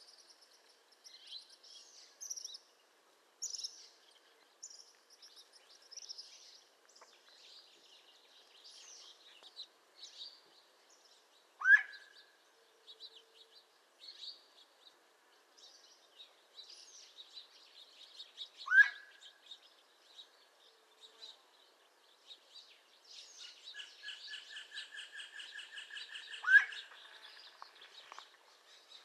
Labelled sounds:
Elegant Quail (Callipepla douglasii)
- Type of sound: song